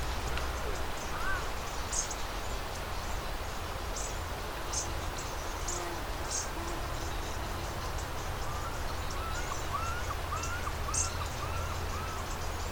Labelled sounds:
American Bushtit (Psaltriparus minimus)
- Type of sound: call